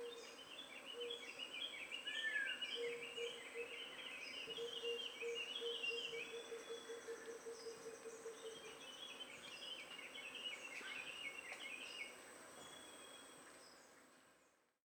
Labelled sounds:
Capuchin Babbler (Turdoides atripennis)
- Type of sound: song